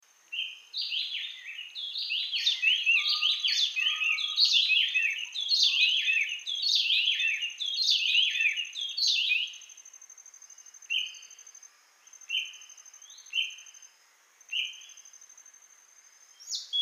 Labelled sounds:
Fawn-breasted Wren (Cantorchilus guarayanus)
- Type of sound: duet, song
- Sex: female, male
- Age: adult
- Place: Rancho La Moneda, Guarayos, Santa Cruz Department, Bolivia
- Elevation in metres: 200
- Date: 2021-11-05 06:50